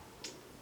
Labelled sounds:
Lesser Whitethroat (Curruca curruca)
- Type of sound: call
- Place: Gmina Krzemieniewo (near Bojanice), leszczyński, Wielkopolskie, Poland
- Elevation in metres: 100
- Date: 2021-08-09 16:10